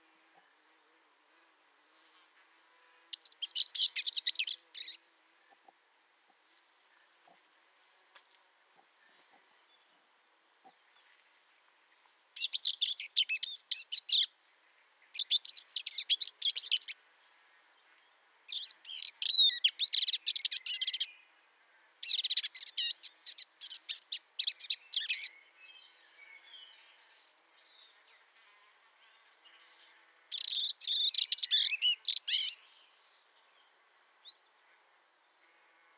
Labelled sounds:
Moltoni's Warbler (Curruca subalpina)